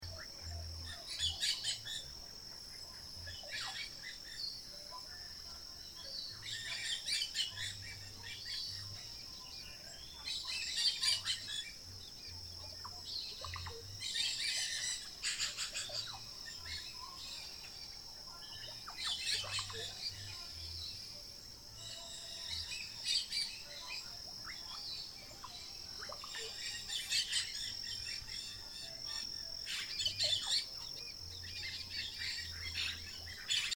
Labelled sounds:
Dusky-headed Parakeet (Aratinga weddellii)
- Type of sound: alarm call
- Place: Centro Agroforestal Guayuyaco, Piamonte, Cauca, Colombia
- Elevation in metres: 300
- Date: 2020-11-13 06:30